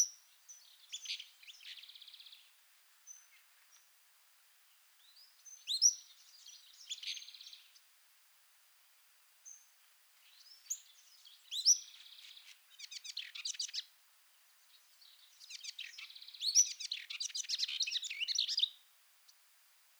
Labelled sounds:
Cordilleran Flycatcher (Empidonax occidentalis)
- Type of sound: call